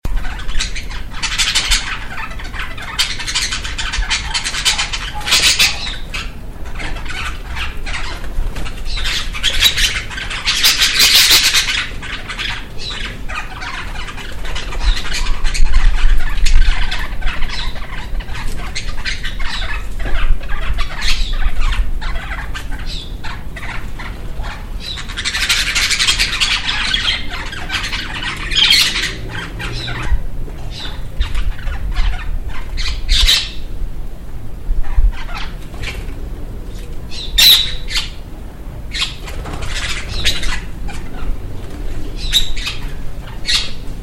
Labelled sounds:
Plain Parakeet (Brotogeris tirica)
- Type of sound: call, song
- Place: Interlagos, São Paulo, Brazil
- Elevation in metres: 800
- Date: 2011-11-23 14:00
- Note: 6 individuals. FNJV 30162